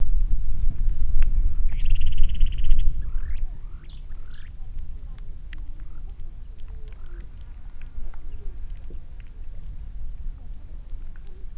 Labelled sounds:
White-fronted Plover (Charadrius marginatus)
- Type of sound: call
- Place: Antsiranana Urban, Antsiranana Province, Madagascar
- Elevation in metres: 0
- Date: 2021-02-26 10:25